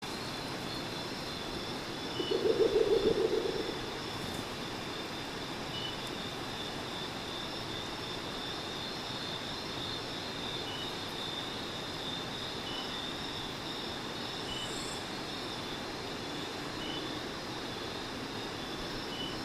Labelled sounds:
Band-bellied Owl (Pulsatrix melanota)
- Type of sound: song
- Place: Nuevo Mundo, Resguardo Indígena Jardín de la Sierra, Orito, Putumayo, Colombia
- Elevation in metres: 900
- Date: 2016-07-30 22:00